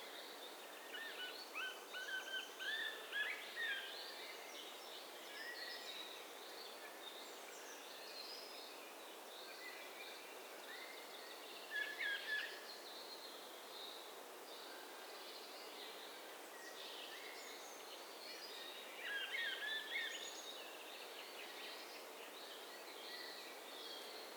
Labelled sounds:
Common Blackbird (Turdus merula)